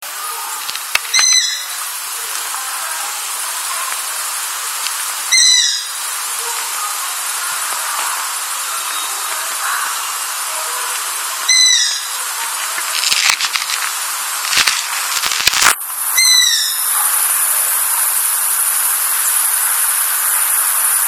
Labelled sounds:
Long-eared Owl (Asio otus)
- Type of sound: begging call
- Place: Alfonsine, Provincia di Ravenna, Emilia-Romagna, Italy
- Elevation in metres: 10
- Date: 2016-07-27 22:00